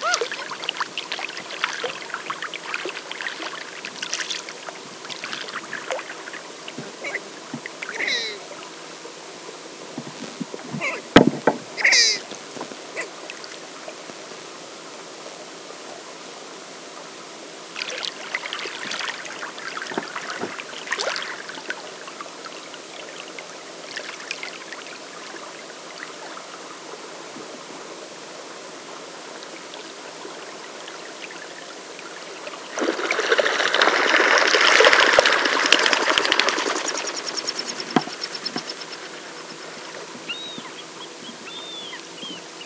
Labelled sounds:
Red-breasted Merganser (Mergus serrator)
- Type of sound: song